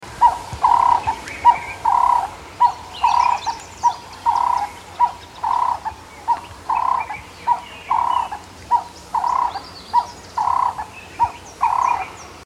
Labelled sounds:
Ring-necked Dove (Streptopelia capicola)
- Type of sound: call
- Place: Pafuri Picnic Area-Kruger, Limpopo, South Africa
- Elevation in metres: 206
- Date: 2003-10-13